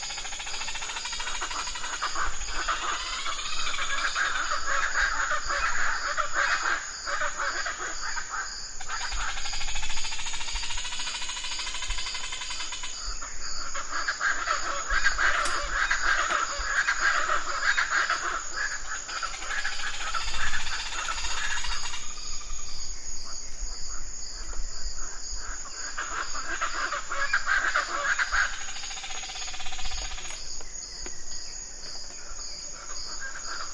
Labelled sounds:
Peruvian Recurvebill (Syndactyla ucayalae)
- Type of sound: song